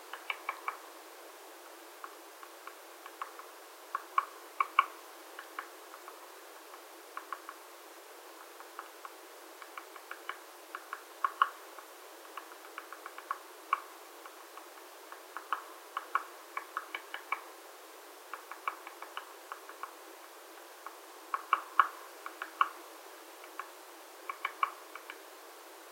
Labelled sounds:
Great Spotted Woodpecker (Dendrocopos major)
- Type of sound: drumming